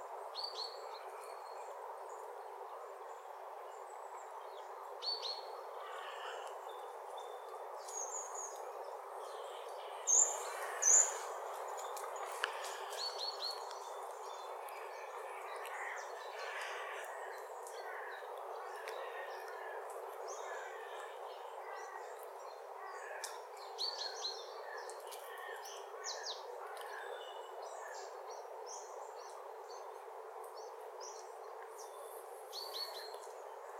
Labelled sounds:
Short-toed Treecreeper (Certhia brachydactyla)
- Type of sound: call